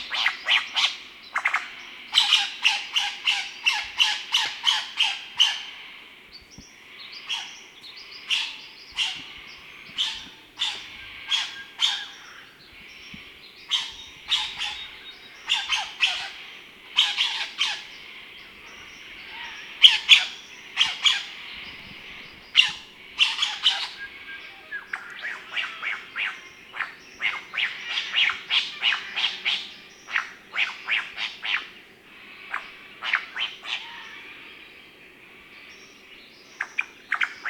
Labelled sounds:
Superb Lyrebird (Menura novaehollandiae)